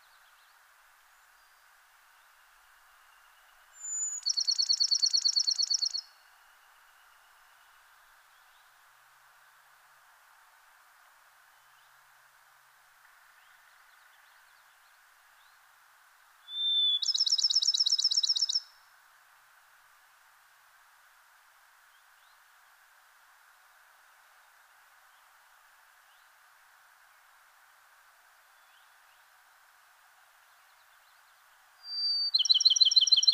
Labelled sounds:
Bachman's Sparrow (Peucaea aestivalis)
- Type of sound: song